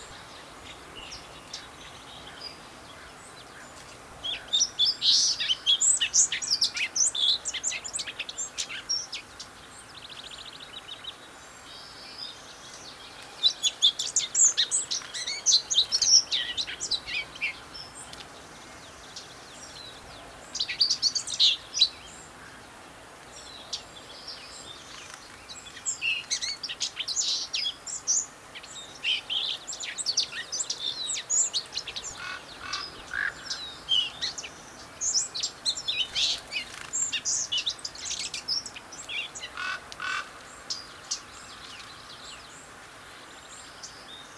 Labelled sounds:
Song Sparrow (Melospiza melodia)
- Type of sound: song